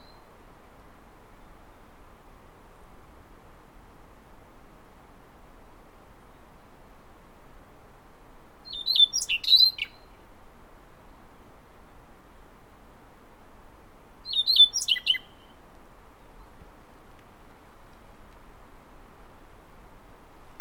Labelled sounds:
Siberian Rubythroat (Calliope calliope)
- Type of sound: song